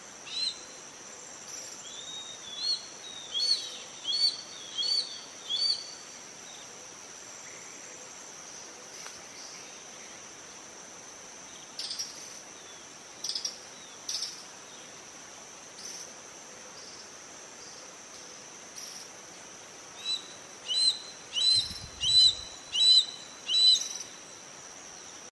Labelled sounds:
Harris's Hawk (Parabuteo unicinctus)
- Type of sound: song